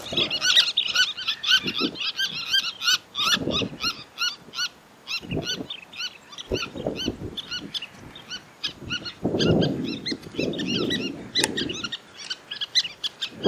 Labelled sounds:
Yellow-billed Tern (Sternula superciliaris)
- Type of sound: alarm call, flight call
- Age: adult
- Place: Mostardas, Rio Grande do Sul, Brazil
- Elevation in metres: 10
- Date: 2021-11-09 18:13
- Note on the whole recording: Resposta de stress ao aproximarmos da região do ninhal